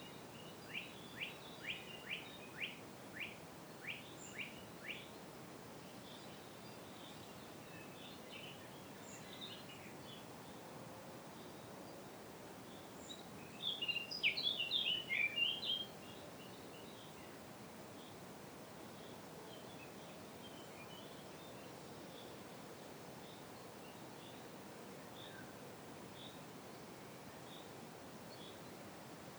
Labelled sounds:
Eurasian Blackcap (Sylvia atricapilla)
- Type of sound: song